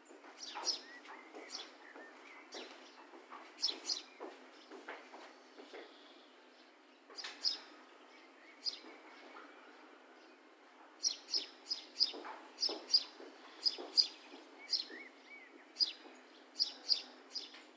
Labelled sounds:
House Sparrow (Passer domesticus)